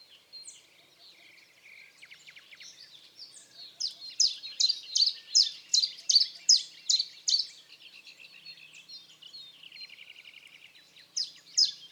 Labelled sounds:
Common Chiffchaff (Phylloscopus collybita)
- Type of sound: song